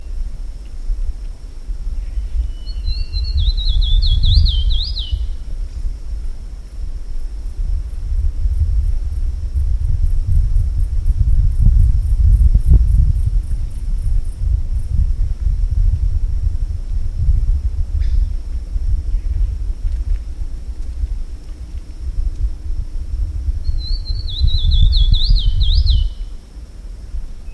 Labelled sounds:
Black-fronted White-eye (Zosterops chrysolaemus)
- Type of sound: song
- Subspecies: chrysolaemus
- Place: Mile 50, Freeport, Papua, Indonesia
- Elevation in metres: 500
- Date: 1997-02-06 08:50